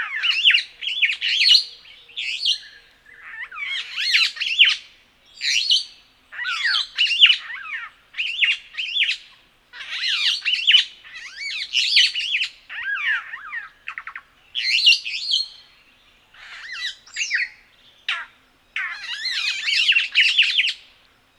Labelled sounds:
Rüppell's Starling (Lamprotornis purpuroptera)
- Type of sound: song